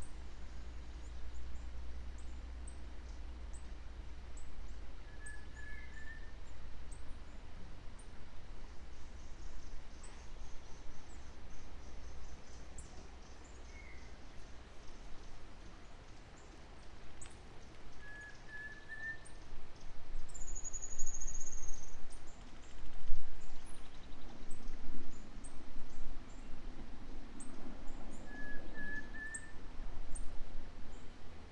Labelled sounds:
Rufous-faced Antpitta (Grallaria erythrotis)
- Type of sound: song